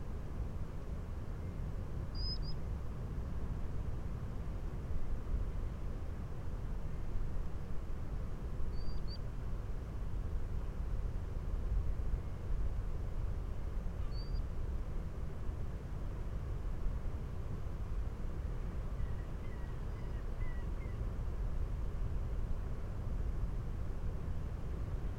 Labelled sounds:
Common Sandpiper (Actitis hypoleucos)
- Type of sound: nocturnal flight call